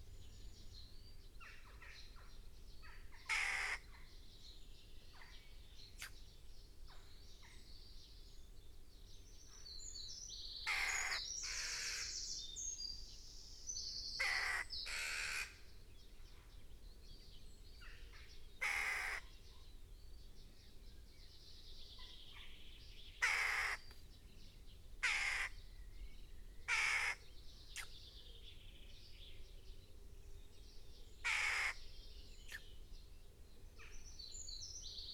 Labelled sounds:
Western Jackdaw (Coloeus monedula)
- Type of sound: call